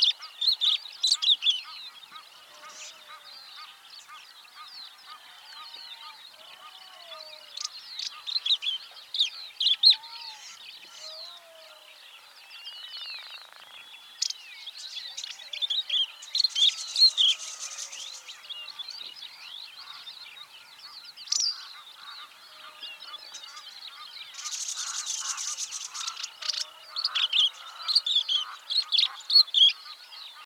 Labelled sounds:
Long-billed Crombec (Sylvietta rufescens)